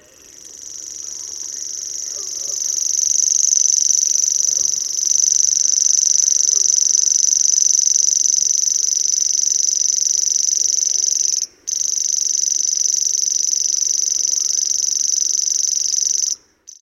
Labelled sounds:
Common Grasshopper Warbler (Locustella naevia)
- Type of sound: song